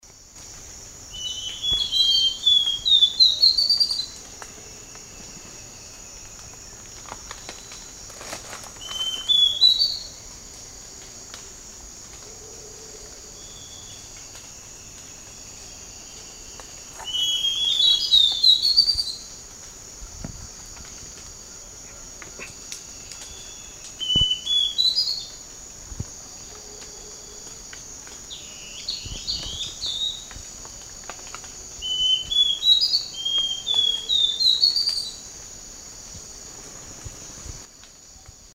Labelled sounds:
Northern Chestnut-tailed Antbird (Sciaphylax castanea)
- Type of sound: song
- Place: Allpahuayo Mishana National Reserve, Loreto, Peru
- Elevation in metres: 100
- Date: 2008-11-28 10:00